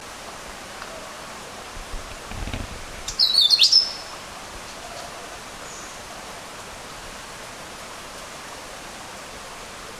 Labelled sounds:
Fiji Bush Warbler (Horornis ruficapilla)
- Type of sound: song
- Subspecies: badiceps
- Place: Colo-y-Suva, Fiji
- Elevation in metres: 170
- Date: 2010-08-07